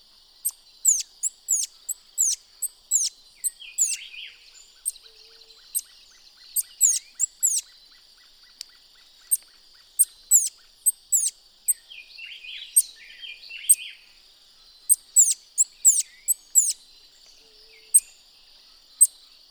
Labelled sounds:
Buff-bellied Tanager (Thlypopsis inornata)
- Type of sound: dawn song